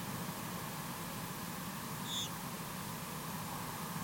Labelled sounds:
Redwing (Turdus iliacus)
- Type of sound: flight call
- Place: Cambridge, Cambridgeshire, England, United Kingdom
- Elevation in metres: 10
- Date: 2019-10-21 00:41